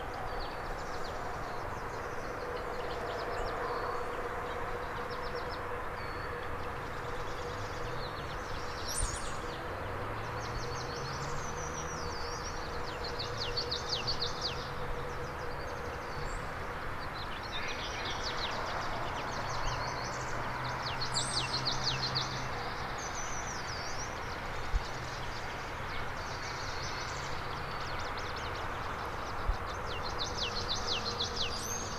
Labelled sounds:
Brown-headed Cowbird (Molothrus ater)
- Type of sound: call